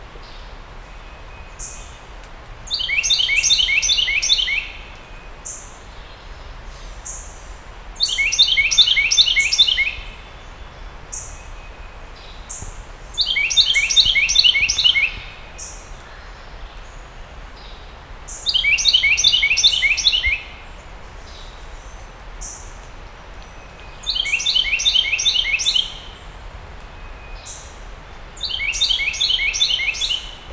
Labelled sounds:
Carolina Wren (Thryothorus ludovicianus)
- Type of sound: song
- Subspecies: ludovicianus
- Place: Chewacla State Park, Alabama, United States
- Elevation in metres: 180
- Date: 2015-04-18 08:30